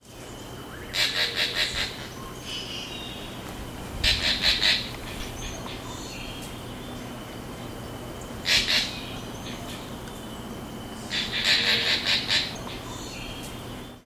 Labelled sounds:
Inca Jay (Cyanocorax yncas)
- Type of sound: song
- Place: La Mucuy, Merida, Venezuela
- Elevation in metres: 2000